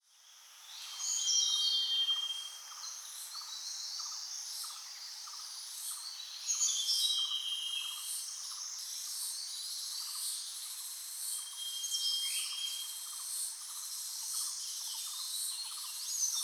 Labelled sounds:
Green Cochoa (Cochoa viridis)
- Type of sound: song
- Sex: female
- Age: adult
- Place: Doi Suthep-Pui NP, Thailand
- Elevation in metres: 1600
- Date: 2022-04-09 10:30